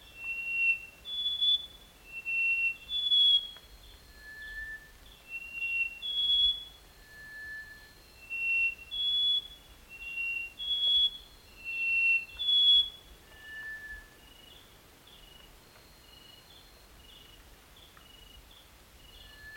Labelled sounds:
Chestnut-breasted Wren (Cyphorhinus thoracicus)
- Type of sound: song